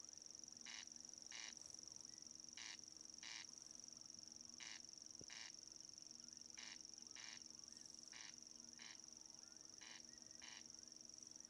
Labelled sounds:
Corn Crake (Crex crex)
- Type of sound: song
- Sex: male
- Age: adult
- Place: Burwell Fen (near Wicken), Cambridgeshire, England, United Kingdom
- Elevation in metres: 0
- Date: 2020-05-09 21:53
- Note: Low pass filter. Un-edited clip. Bird in ungrazed (fenced) compartment of fen with: phragmites, iris, sedges and rushes dominant and some patches of shorter grasses